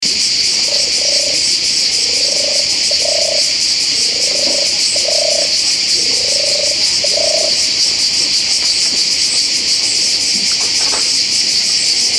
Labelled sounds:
European Turtle Dove (Streptopelia turtur)
- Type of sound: song
- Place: Pag (near Novalja), Općina Novalja, Ličko-senjska županija, Croatia
- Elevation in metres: 10
- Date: 2021-08-15 09:00
- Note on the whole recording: Trying to keep natural sounds loudness of Turtle Dove singing in dominating Cicadas in the soundscape